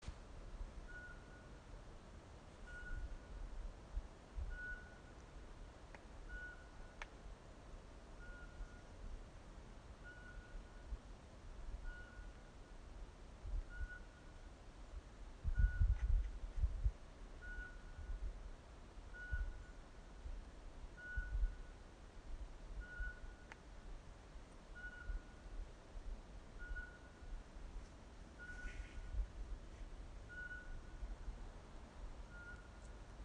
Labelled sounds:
Eurasian Pygmy Owl (Glaucidium passerinum)
- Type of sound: song
- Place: Uppsala, Uppsala län, Sweden
- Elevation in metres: 50
- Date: 2021-02-26 17:00